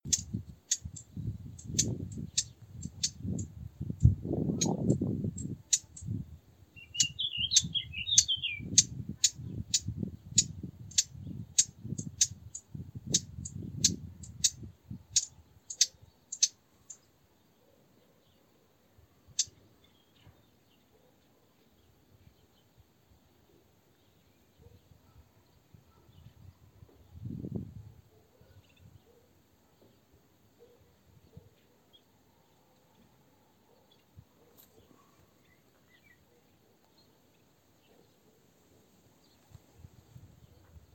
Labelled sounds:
Eurasian Blackcap (Sylvia atricapilla)
- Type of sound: alarm call
- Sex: female
- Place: Cuenca Alta del Manzanares (near Soto del Real), Madrid, Comunidad de Madrid, Spain
- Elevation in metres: 950
- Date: 2020-03-24 13:12